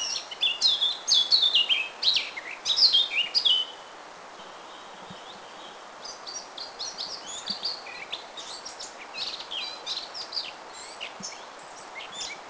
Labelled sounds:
Eurasian Blackcap (Sylvia atricapilla)
- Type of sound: song